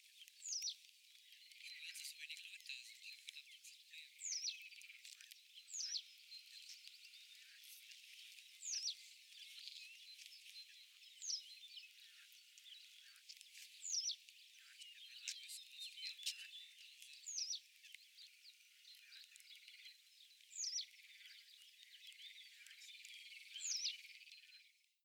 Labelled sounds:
Citrine Wagtail (Motacilla citreola)
- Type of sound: call